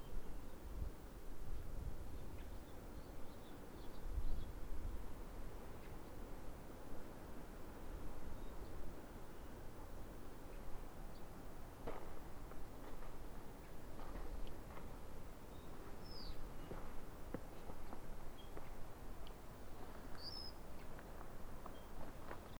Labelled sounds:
White-winged Black Tyrant (Knipolegus aterrimus)
- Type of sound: song